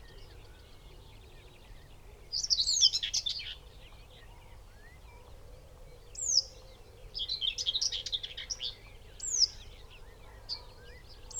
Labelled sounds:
Western Yellow Wagtail (Motacilla flava)